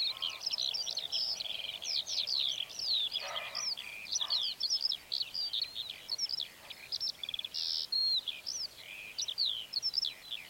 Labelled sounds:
Eurasian Skylark (Alauda arvensis)
- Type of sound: song